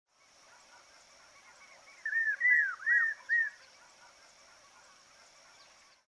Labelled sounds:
Chaco Puffbird (Nystalus striatipectus)
- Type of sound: song
- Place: Acambuco, Tartagal, Salta, Argentina
- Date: 2005-03-27